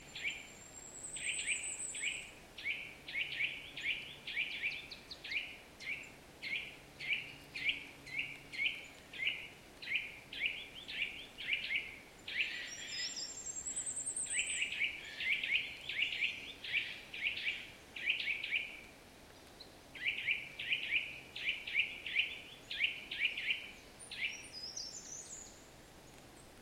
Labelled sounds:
Eurasian Nuthatch (Sitta europaea)
- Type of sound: call
- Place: Béruges, Vienne, Aquitaine-Limousin-Poitou-Charentes, France
- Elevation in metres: 140
- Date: 2017-03-20 15:00